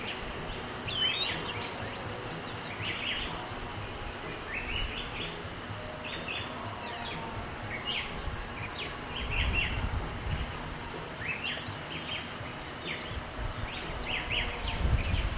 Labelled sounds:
Yucatan Vireo (Vireo magister)
- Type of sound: Unusual fine whistle
- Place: Roland's Garden Guesthouse, Guanaja, Bay Islands, Honduras
- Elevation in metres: 30
- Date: 2017-03-16 08:30
- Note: This is a faint whistle that is only heard rarely